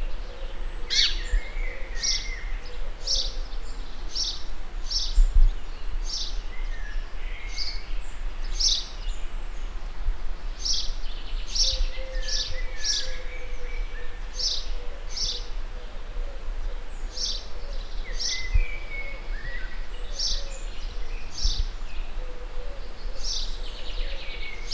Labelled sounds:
House Sparrow (Passer domesticus)
- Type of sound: call